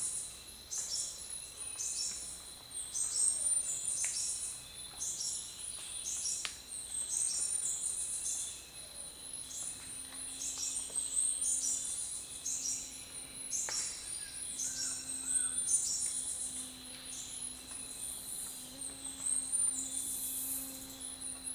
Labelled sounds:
Chestnut-capped Brushfinch (Arremon brunneinucha)